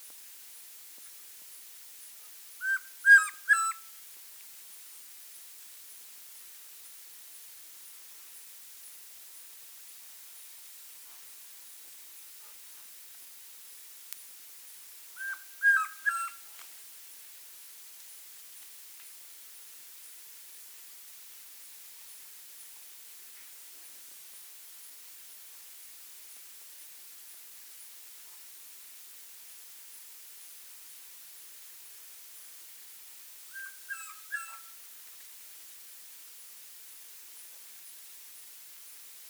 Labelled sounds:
Rusty-tinged Antpitta (Grallaria przewalskii)
- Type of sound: song